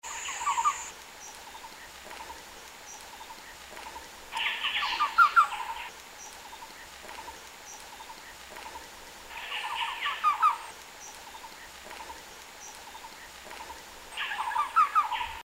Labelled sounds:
Orange-breasted Trogon (Harpactes oreskios)
- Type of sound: song
- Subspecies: stellae
- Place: Kaeng Krachan National Park, Ban Krang, KM 15-18, Phetchaburi, Thailand
- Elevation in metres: 350
- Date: 2012-01-24